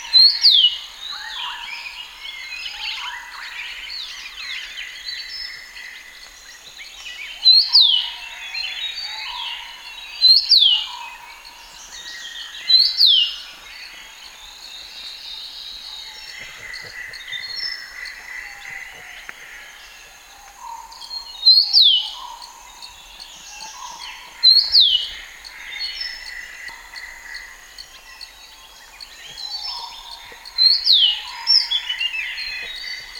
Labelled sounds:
Buff-breasted Babbler (Pellorneum tickelli)